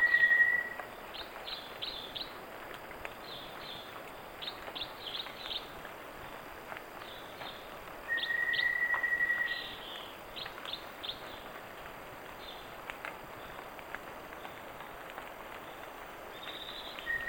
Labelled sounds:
Rufous-fronted Babbler (Cyanoderma rufifrons)
- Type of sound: song